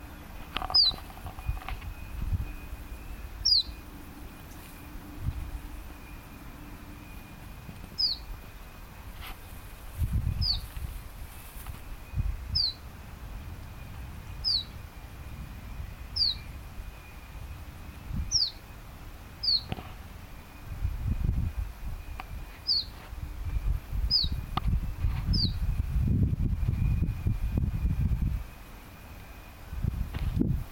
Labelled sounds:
Iberian Chiffchaff (Phylloscopus ibericus)
- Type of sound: call
- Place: Ferrol (near Neda), A Coruña, Galicia, Spain
- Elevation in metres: 0
- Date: 2021-08-26 13:40